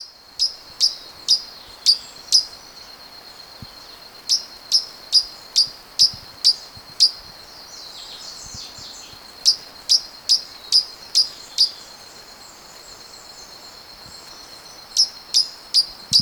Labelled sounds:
Brown Violetear (Colibri delphinae)
- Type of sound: song
- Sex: male
- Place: Bosque La Meseta, Vereda San José de Suaita, Suaita, Santander, Colombia
- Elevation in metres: 1800
- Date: 2014-07-03 08:15
- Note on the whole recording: Reference: 1844